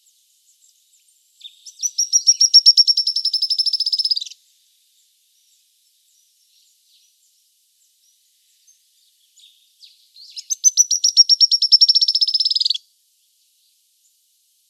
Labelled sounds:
Bolivian Spinetail (Cranioleuca henricae)
- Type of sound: call, song
- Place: Along road down to the Río Khatu; near Inquisivi, La Paz, Bolivia
- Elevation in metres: 2300
- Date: 2015-05-11 08:30